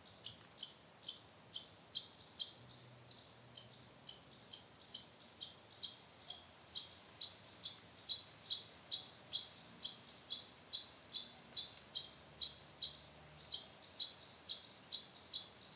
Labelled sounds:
European Pied Flycatcher (Ficedula hypoleuca)
- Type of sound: alarm call